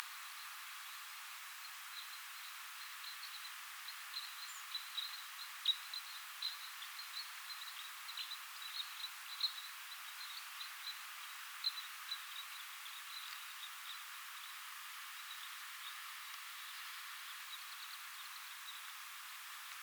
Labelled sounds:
Red Crossbill (Loxia curvirostra)
- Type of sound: call
- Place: Baikal Ringing Station, Tankhoy, Irkutsk, Russian Federation
- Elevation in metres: 440
- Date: 2018-05-30 07:24